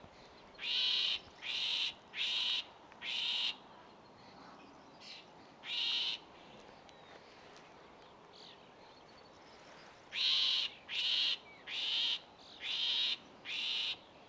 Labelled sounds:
Great Grey Shrike (Lanius excubitor)
- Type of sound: alarm call
- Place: Gmina Rokietnica (near Mrowino), Poznański, Greater Poland Voivodeship, Poland
- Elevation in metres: 90
- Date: 2021-06-04 07:30